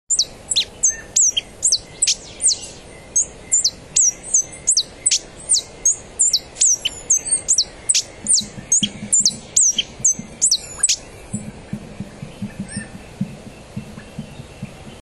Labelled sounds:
Grey-throated Warbling Finch (Microspingus cabanisi)
- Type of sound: song
- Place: Alrededores Paso Centurión, Cerro Largo, Uruguay
- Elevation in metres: 70
- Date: 2015-11-02 13:00